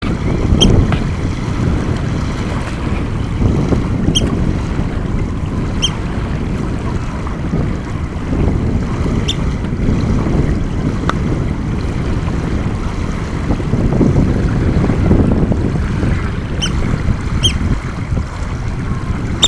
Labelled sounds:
Eurasian Oystercatcher (Haematopus ostralegus)
- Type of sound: alarm call, flight call
- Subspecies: longipes
- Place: Cheboksary, Gorod Cheboksary, Chuvashia, Russian Federation
- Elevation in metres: 60
- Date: 2020-07-06 12:00